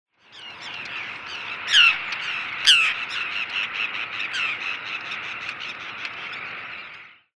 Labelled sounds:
Forster's Tern (Sterna forsteri)
- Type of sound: flight call
- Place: Bolsa Chica Ecological Preserve, Huntington Beach, Orange County, California, United States
- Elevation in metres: 0
- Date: 2015-04-07 06:34
- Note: in flight with more flying in background, near tern colonies